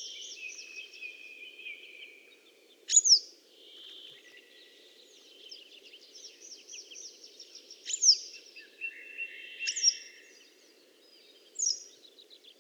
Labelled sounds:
Western Yellow Wagtail (Motacilla flava)
- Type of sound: song